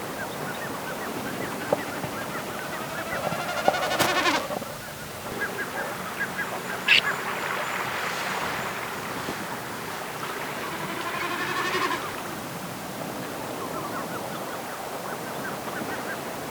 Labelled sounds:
Common Snipe (Gallinago gallinago)
- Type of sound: display, song, wing beats
- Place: Flatey Island, Iceland
- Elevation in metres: 0
- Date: 2018-07-17 10:00